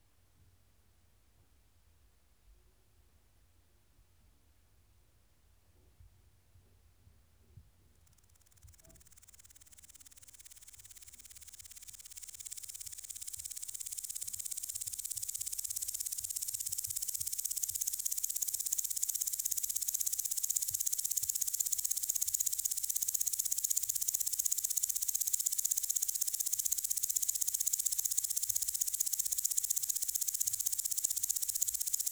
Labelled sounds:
Common Green Grasshopper (Omocestus viridulus)
- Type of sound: courtship song